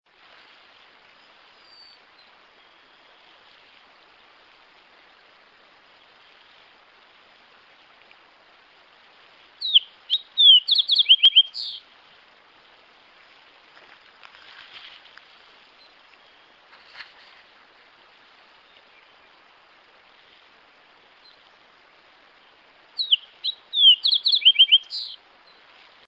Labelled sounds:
Red Fox Sparrow (Passerella iliaca)